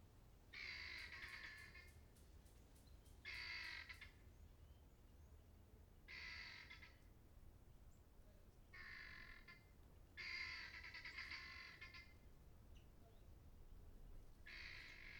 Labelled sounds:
Helmeted Guineafowl (Numida meleagris)
- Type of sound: alarm call